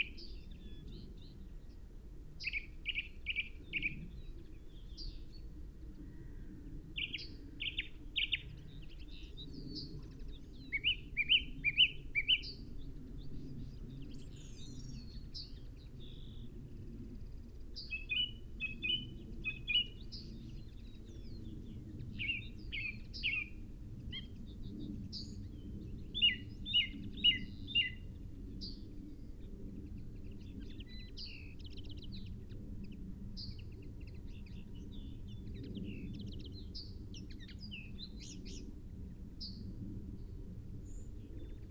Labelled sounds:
Song Thrush (Turdus philomelos)
- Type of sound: song